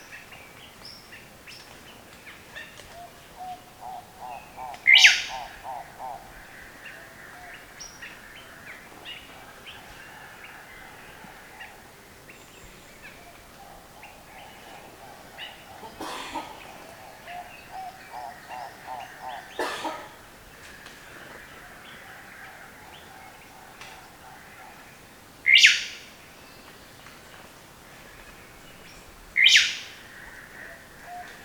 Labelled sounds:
Common Square-tailed Drongo (Dicrurus ludwigii)
- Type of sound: call